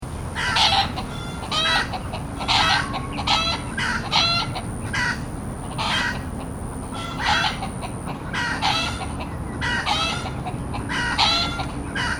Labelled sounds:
Red Junglefowl (Gallus gallus)
- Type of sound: call
- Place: Singapore Botanic Gardens, Singapore
- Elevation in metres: 30
- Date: 2016-11-04 18:00
- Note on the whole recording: Female was calling from a tree while several males were on the ground. The males chased the female once she flew to the ground. At least 6 males and 2 females were seen